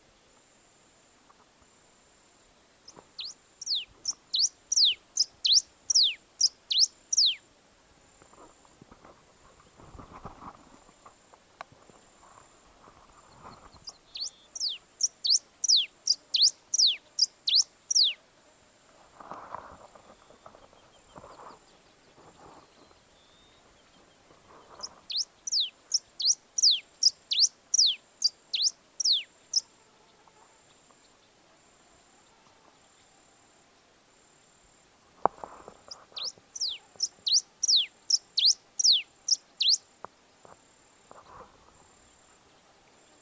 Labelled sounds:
Black-and-rufous Warbling Finch (Poospiza nigrorufa)
- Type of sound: song